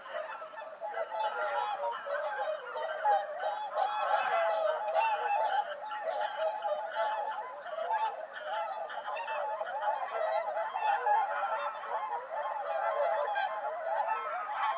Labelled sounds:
Whooper Swan (Cygnus cygnus)